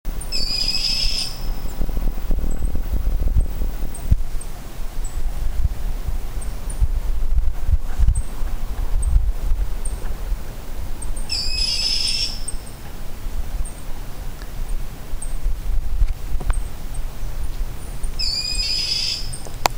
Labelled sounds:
Broad-winged Hawk (Buteo platypterus)
- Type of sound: flight call
- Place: Paz Reserve, Northwest, Ecuador
- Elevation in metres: 1786
- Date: 2006-12-31 11:20